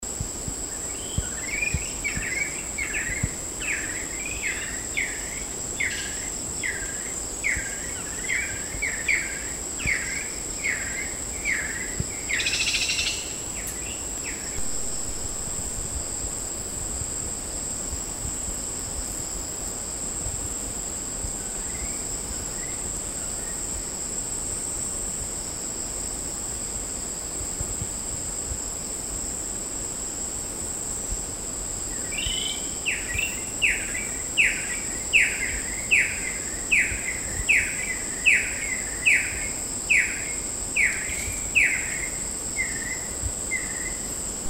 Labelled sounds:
Rufous-collared Kingfisher (Actenoides concretus)
- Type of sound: call, song
- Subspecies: borneanus
- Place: Rainforest Discovery Center, Forest Trail, Sepilok, Sandakan, Sabah, Malaysia
- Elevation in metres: 40
- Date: 2009-08-05
- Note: Two pairs circling each other in a bamboo thicket below the canopy walkway